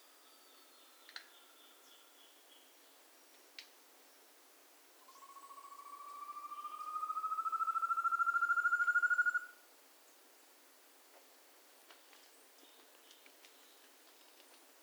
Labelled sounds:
Rufous-tailed Antthrush (Chamaeza ruficauda)
- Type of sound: song